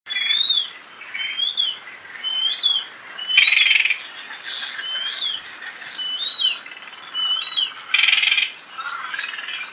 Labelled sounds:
Black Noddy (Anous minutus)
- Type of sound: song
- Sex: female, male
- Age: juvenile
- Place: Arquipelago de Fernando de Noronha, Pernambuco, Brazil
- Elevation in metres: 70
- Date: 2018-08-07 8:41